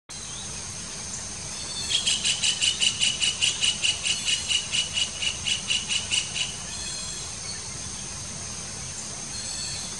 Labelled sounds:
White-throated Kingfisher (Halcyon smyrnensis)
- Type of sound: call
- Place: Kudawa, Sinharaja, Sri Lanka
- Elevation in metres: 300
- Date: 2017-07-22 06:30
- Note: No modification of the recording. Bird was sat on a telephone wire over a wide river. Sat alone but appeared to be calling to another kingfisher in the distance